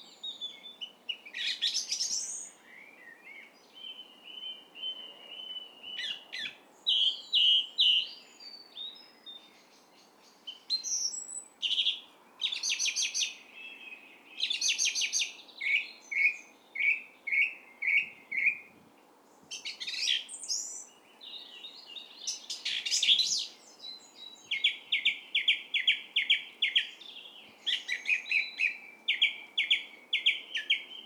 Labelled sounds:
Song Thrush (Turdus philomelos)
- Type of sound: song